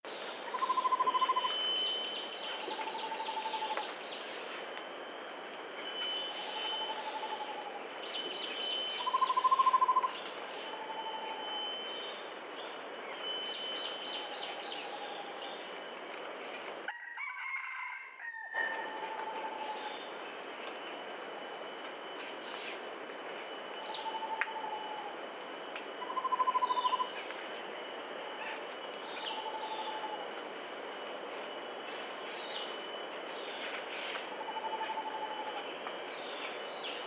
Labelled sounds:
Chestnut-winged Babbler (Cyanoderma erythropterum)
- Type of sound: call
- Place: Central Catchment Nature Reserve, Singapore
- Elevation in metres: 40
- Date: 2020-02-12 09:31